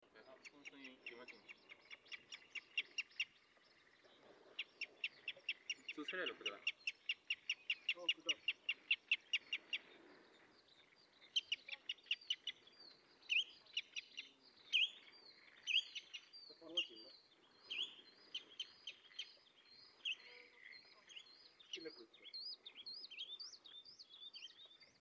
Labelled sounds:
Common Greenshank (Tringa nebularia)
- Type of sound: call
- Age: adult
- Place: Hengsha Island, Shanghai, Chongming, China
- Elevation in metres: 0
- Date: 2019-04-23 11:25